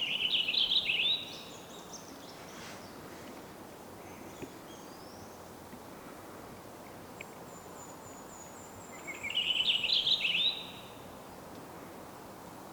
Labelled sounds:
Purple Finch (Haemorhous purpureus)
- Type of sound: song